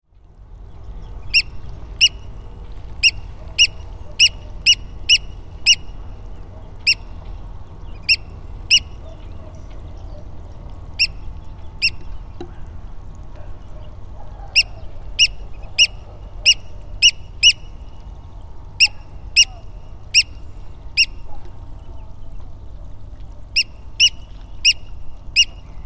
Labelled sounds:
Eurasian Oystercatcher (Haematopus ostralegus)
- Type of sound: alarm call, call
- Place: Enseada de Espiñeiro, Arousa, Pontevedra, Galicia, Spain
- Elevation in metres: 0
- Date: 2022-07-28 09:00